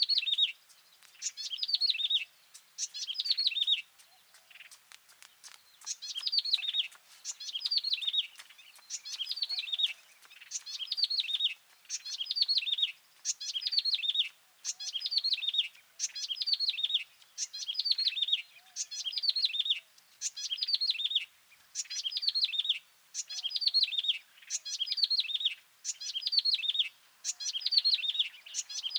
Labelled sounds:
Yellow-bellied Prinia (Prinia flaviventris)
- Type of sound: song